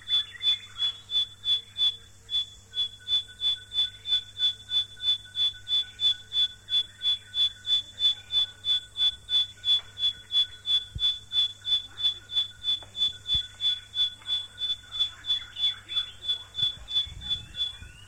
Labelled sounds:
Red-cheeked Wattle-eye (Platysteira blissetti)
- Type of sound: song